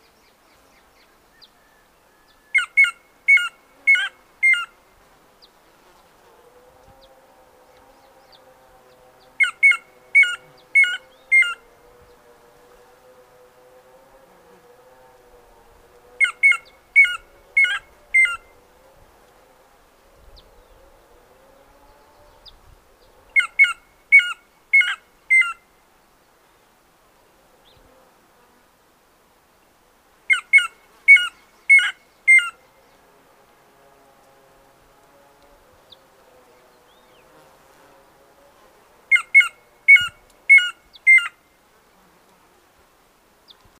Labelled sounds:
Cajamarca Antpitta (Grallaria cajamarcae)
- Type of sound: song